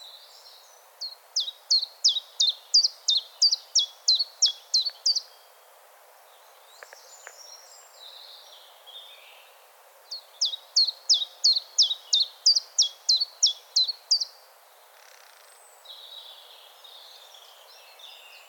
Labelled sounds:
Common Chiffchaff (Phylloscopus collybita)
- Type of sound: song
- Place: Habkern, Interlaken District, Canton of Bern, Switzerland
- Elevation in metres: 1600
- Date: 2022-05-22 12:00